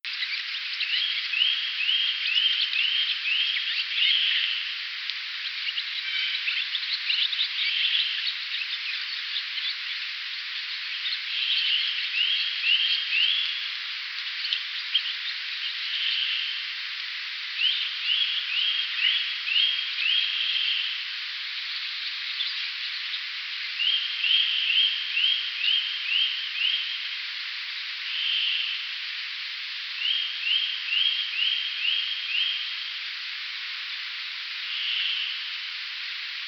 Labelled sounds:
Eurasian Nuthatch (Sitta europaea)
- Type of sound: call
- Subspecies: asiatica
- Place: Baikal Ringing Station, Tankhoy, Irkutsk, Russian Federation
- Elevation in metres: 440
- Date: 2018-06-09 15:34